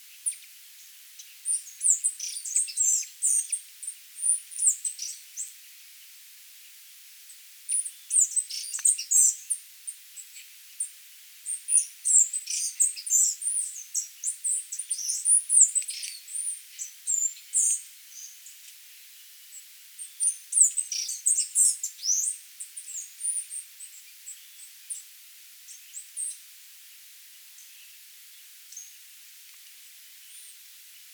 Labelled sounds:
Green-striped Brushfinch (Arremon virenticeps)
- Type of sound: song